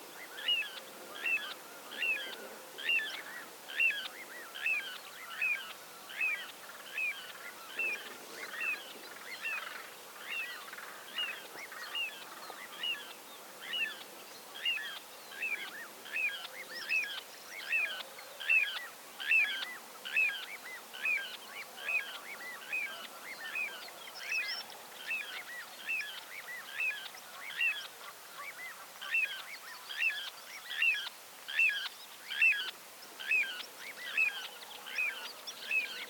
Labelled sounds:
Little Ringed Plover (Charadrius dubius)
- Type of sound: song